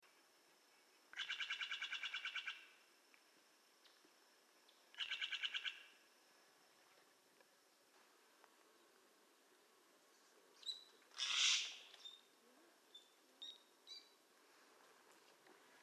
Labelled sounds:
Steller's Jay (Cyanocitta stelleri)
- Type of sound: call
- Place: Mesa El Campanero, Yécora, Sonora, Mexico
- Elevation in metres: 2100
- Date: 2021-08-16 06:03
- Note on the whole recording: subspecies murky, between macrolopha and diademata?; macrolopha by van Rossem p. 174, probably OK with IOC, but see Phillips et al. 1964; at least a half dozen birds that were intermittently harassing a Sharp-shinned Hawk that was periodically pursuing a Northern Flicker; the jays did not seem super serious, and while it was the main activity, not all calls may be related to that pursuit; interval shortened at 4:54; quality variable, but some good parts, e.g., nice rattle after 5:59; interval shortened at 6:04; interval shortened at 6:41